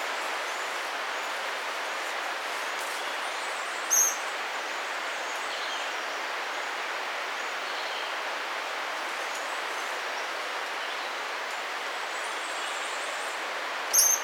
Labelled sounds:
White-tailed Tyrannulet (Mecocerculus poecilocercus)
- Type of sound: call, song
- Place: Huancabamba, Piura, Peru
- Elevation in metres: 2300
- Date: 2014-06-12 08:30
- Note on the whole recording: Natural vocalizations from what I suspect was the female of a pair that were foraging like Setophaga ruticilla (tail flicking as it changed perches, looking up underneath leaves with some leaf-gleaning) about 4m up in second growth subtropical woodland along road